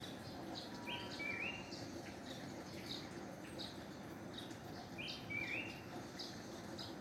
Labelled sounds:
Horsfield's Babbler (Malacocincla sepiaria)
- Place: Kecamatan Bogor Tengah (near Bogor), Kota Bogor, Jawa Barat, Indonesia
- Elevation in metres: 220
- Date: 2020-04-22 06:30
- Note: The mobile phone recording was not modified in any way other than conversion from m4a to MP3. The species, of which there are at least 4 individuals nearby, is very vocal around sunrise and occasionally during the day, particularly mid to late afternoon. The habitat is mixed tree cover in a long thin green belt immediately behind our garden in the centre of the city close to the botanical gardens. The species seems to perch close to the canopy. It is often heard, but until now has never been seen